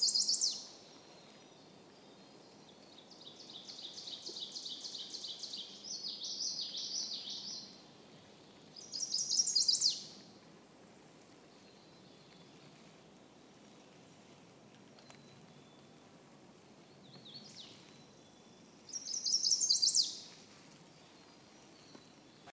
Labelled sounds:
Chestnut-sided Warbler (Setophaga pensylvanica)
- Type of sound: song